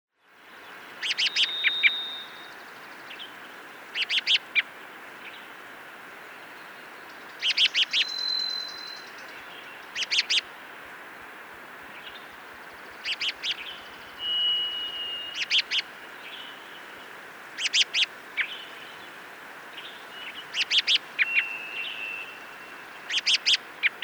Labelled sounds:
American Robin (Turdus migratorius)
- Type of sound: call
- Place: Libby Dam area, Libby, Montana, United States
- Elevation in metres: 1000
- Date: 2011-06-03 21:52